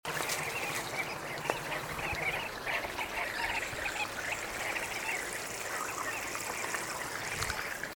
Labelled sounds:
Chestnut-bellied Sandgrouse (Pterocles exustus)
- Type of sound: call
- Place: liliya amreli gujarat india, India
- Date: 2011-12-01
- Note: 24 bird seen in flight